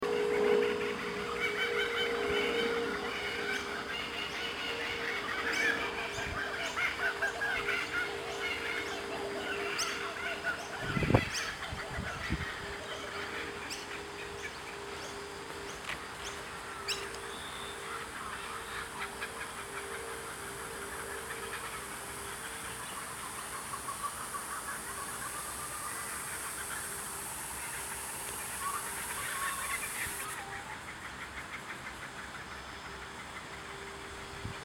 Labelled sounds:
Laughing Kookaburra (Dacelo novaeguineae)
- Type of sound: song
- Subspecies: novaeguineae
- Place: West Pymble, New South Wales, Australia
- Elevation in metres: 50
- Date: 2012-01-09 06:00
- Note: A group of birds calling in a suburban garden